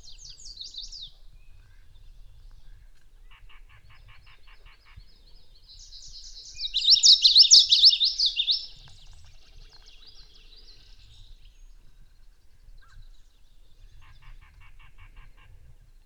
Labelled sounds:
Common Yellowthroat (Geothlypis trichas)
- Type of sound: song